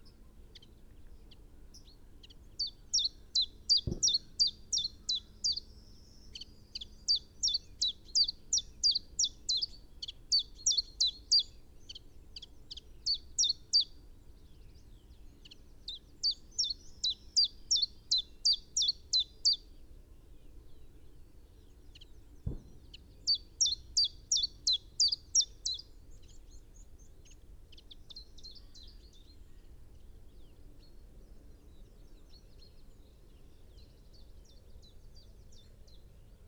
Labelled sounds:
Common Chiffchaff (Phylloscopus collybita)
- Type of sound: song